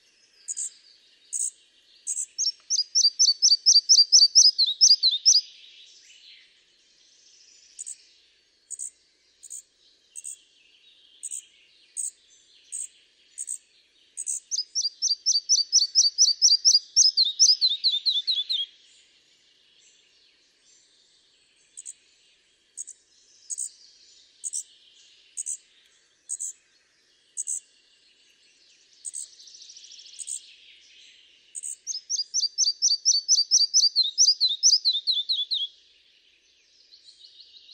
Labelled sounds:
Red-breasted Flycatcher (Ficedula parva)
- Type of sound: song